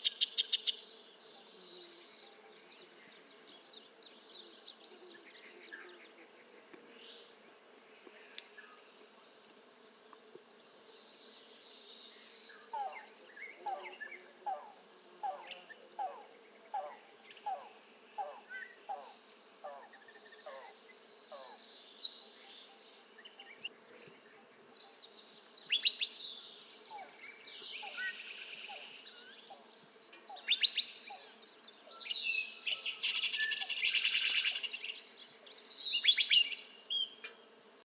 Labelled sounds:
Yellow-billed Cuckoo (Coccyzus americanus)
- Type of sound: song